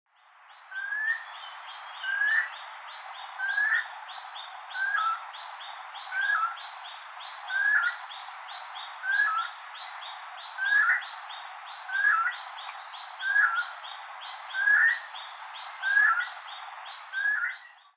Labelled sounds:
Rufous-collared Kingfisher (Actenoides concretus)
- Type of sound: dawn song, duet
- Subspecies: concretus
- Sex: female, male
- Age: adult
- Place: Sungai Congkak, Selangor, Malaysia
- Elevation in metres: 150
- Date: 2019-01-26 07:30